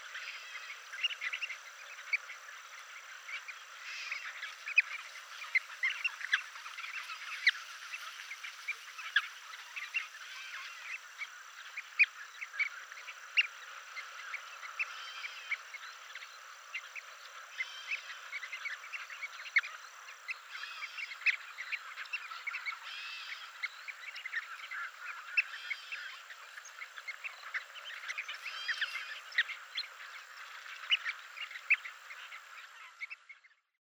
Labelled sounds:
Long-billed Dowitcher (Limnodromus scolopaceus)
- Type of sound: call